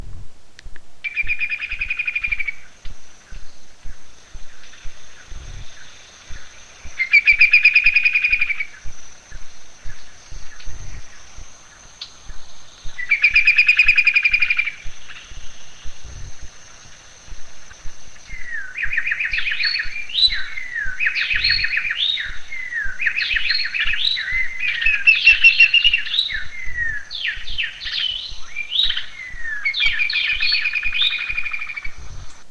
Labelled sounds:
Coraya Wren (Pheugopedius coraya)
- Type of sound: song
- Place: Caura - Laja de Tigre Trail, Venezuela
- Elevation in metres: 100